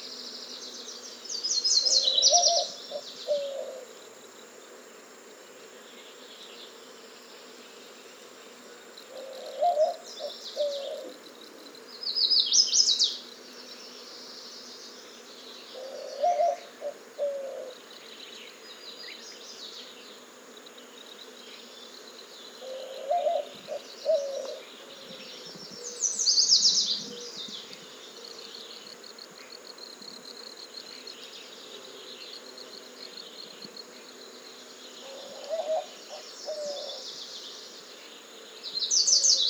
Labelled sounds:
White-winged Dove (Zenaida asiatica)
- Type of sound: song